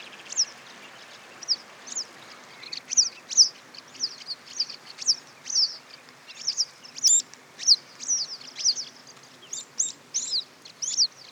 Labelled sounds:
Western Yellow Wagtail (Motacilla flava)
- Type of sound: flight call
- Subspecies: flavissima
- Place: Île-de-Sein, Finistère, Bretagne, France
- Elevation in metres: 0
- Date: 2020-09-07 08:00